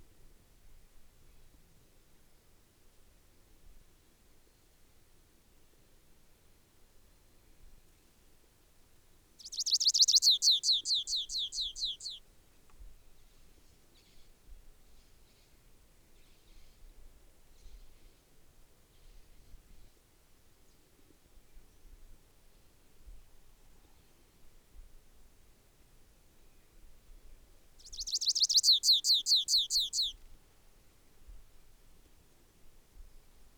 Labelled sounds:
Stripe-tailed Yellow Finch (Sicalis citrina)
- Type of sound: song